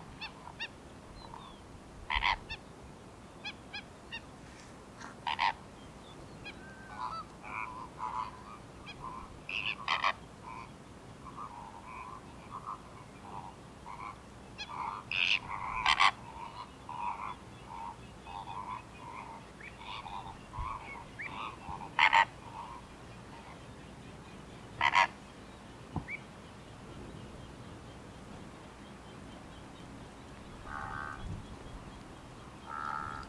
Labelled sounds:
Greater Flamingo (Phoenicopterus roseus)
- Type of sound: flight call